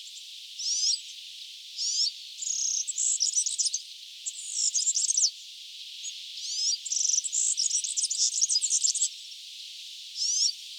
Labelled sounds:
European Serin (Serinus serinus)
- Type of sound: song